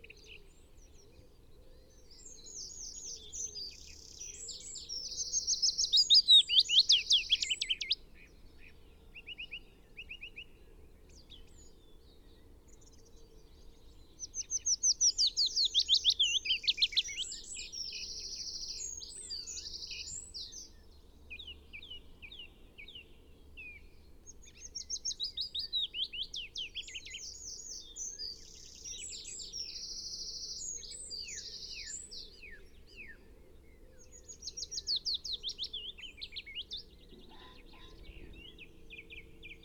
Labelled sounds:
Willow Warbler (Phylloscopus trochilus)
- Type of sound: song